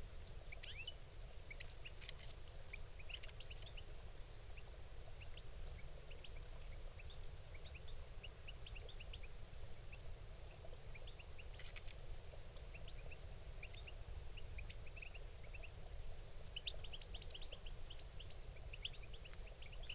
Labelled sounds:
European Goldfinch (Carduelis carduelis)